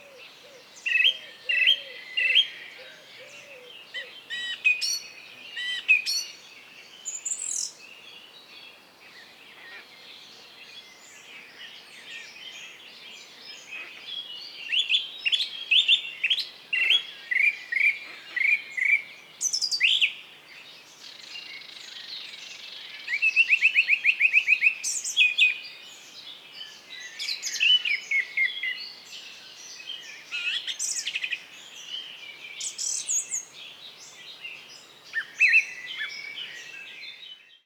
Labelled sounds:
Song Thrush (Turdus philomelos)
- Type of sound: song